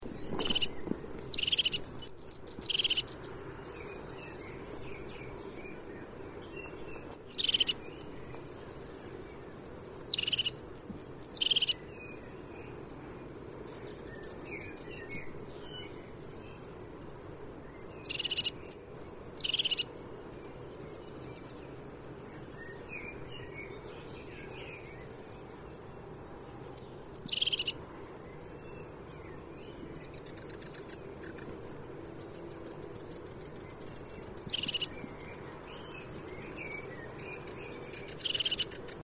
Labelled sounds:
European Crested Tit (Lophophanes cristatus)
- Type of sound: song
- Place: Bellaguarda, Les Garrigues, Catalunya, Spain
- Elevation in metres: 650
- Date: 2016-03-26 20:01